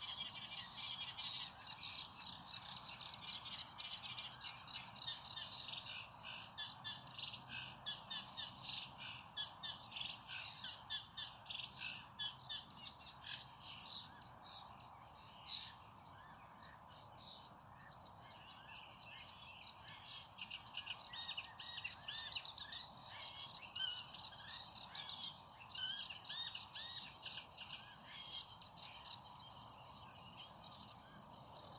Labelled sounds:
Eurasian Reed Warbler (Acrocephalus scirpaceus)
- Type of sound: song